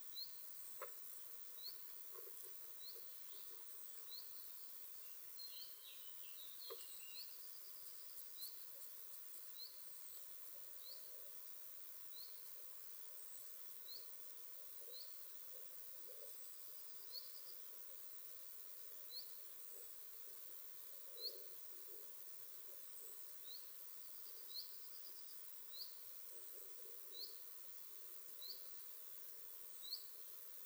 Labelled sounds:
Common Chiffchaff (Phylloscopus collybita)